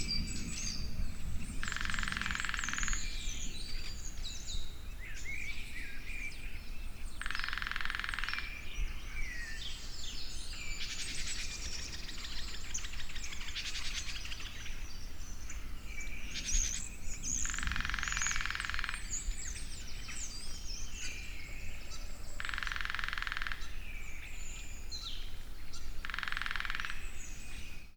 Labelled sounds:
Lesser Spotted Woodpecker (Dryobates minor)
- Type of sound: drumming